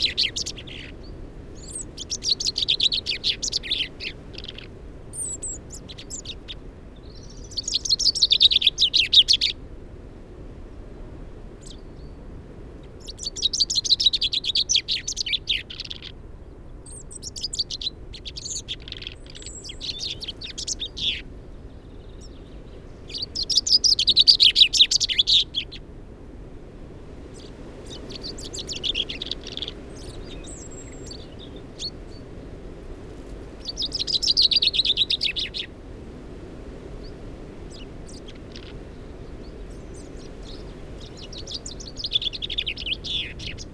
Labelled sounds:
Common Chaffinch (Fringilla coelebs)